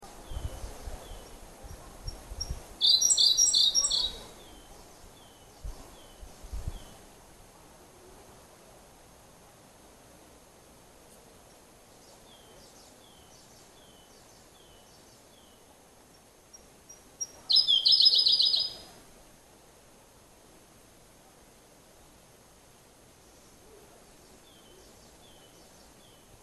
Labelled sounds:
Siberian Blue Robin (Larvivora cyane)
- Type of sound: song
- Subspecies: cyane
- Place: Mudeungsan National Park, Geumgok-dong, Gwangju, South Korea
- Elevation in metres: 650
- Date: 2014-04-26 11:00
- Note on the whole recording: Recording using LG Optimus smartphone. Bird was located in second-growth mountain woodland near an old stream bed. The bird would sing from mid-level in the trees, then drop to the ground to forage, occasionally singing while on the ground